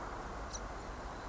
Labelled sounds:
Song Thrush (Turdus philomelos)
- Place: Arrondissement de Lons-le-Saunier (near L'Étoile), Jura, Bourgogne-Franche-Comté, France
- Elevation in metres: 280
- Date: 2021-10-18 10:30